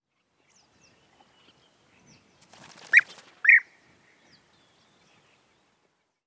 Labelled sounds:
European Bee-eater (Merops apiaster)
- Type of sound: call, flight call
- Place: Jurilovca, Jurilovca, Tulcea, Romania
- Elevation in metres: 0
- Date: 2023-07-03 18:30